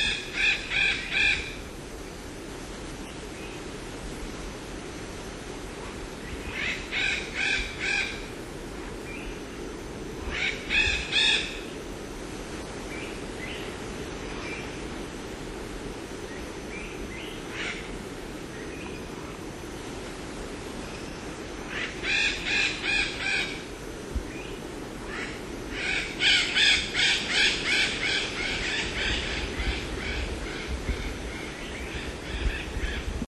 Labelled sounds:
Red-shouldered Macaw (Diopsittaca nobilis)